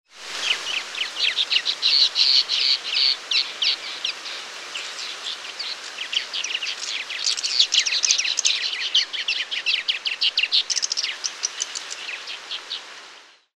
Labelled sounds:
Green-capped Eremomela (Eremomela scotops)